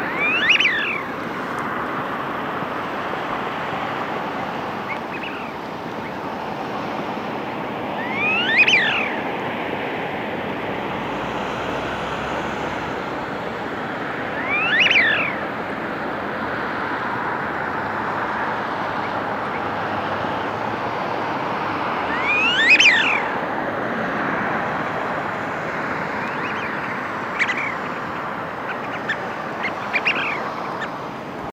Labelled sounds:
Chiloe Wigeon (Mareca sibilatrix)
- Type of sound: call